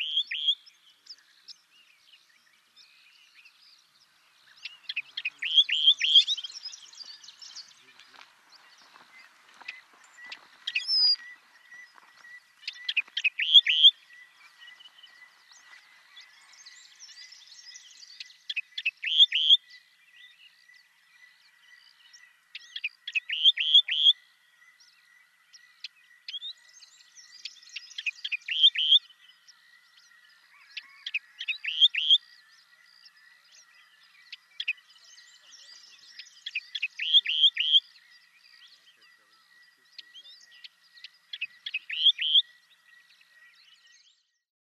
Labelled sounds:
African Yellow Warbler (Iduna natalensis)
- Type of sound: song